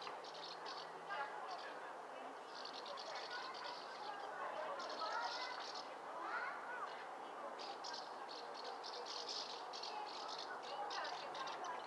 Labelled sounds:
Common House Martin (Delichon urbicum)
- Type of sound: flight call